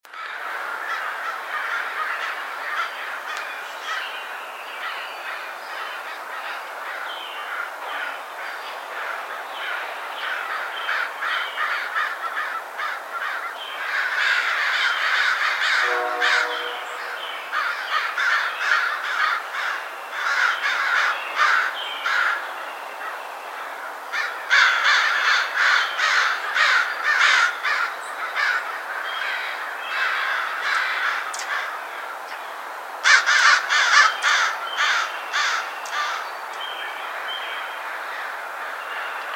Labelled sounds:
American Crow (Corvus brachyrhynchos)
- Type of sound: call
- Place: 2310 North Wygant Street, North Portland, Multnomah County, Oregon, United States
- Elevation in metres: 60
- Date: 2020-02-16 06:05